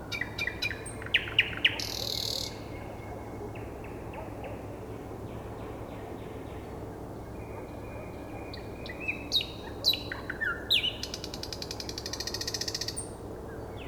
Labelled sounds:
Thrush Nightingale (Luscinia luscinia)
- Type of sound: song